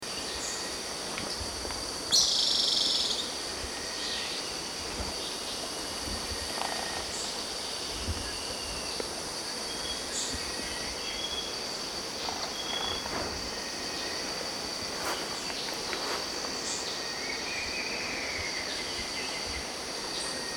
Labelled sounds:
Southern Bristle Tyrant (Pogonotriccus eximius)
- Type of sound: song
- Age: adult
- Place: Parque Estadual da Cantareira, núcleo Cabuçu, Guarulhos, SP, Brazil
- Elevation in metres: 750
- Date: 2021-01-22 07:00